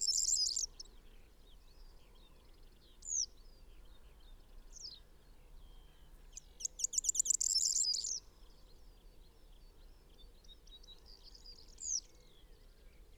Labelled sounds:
Corn Bunting (Emberiza calandra)
- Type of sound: song